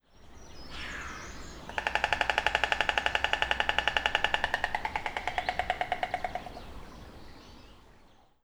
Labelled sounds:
White Stork (Ciconia ciconia)
- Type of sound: Bill clapping
- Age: adult
- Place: Valencia de Don Juan (near Ardón), León, Castilla y León, Spain
- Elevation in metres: 800
- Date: 2024-03-01 10:45
- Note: On arrival at the nest an adult calls out and starts to clap its beak alone